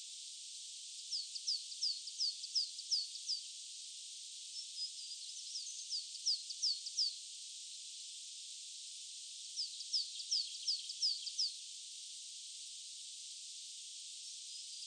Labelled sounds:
Coal Tit (Periparus ater)
- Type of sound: song